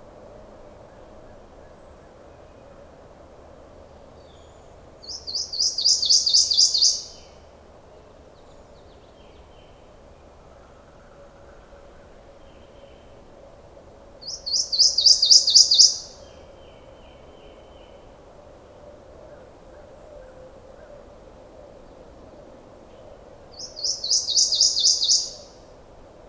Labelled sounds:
Prothonotary Warbler (Protonotaria citrea)
- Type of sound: song